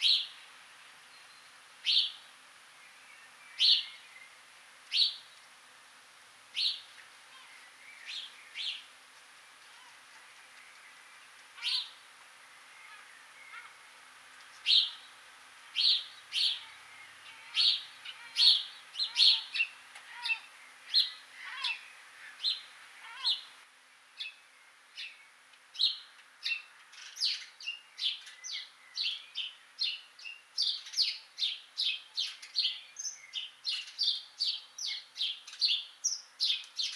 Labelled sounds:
House Sparrow (Passer domesticus)